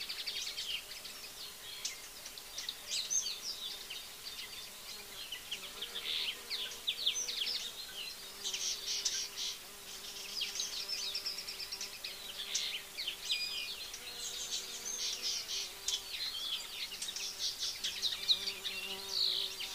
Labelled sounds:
Common Linnet (Linaria cannabina)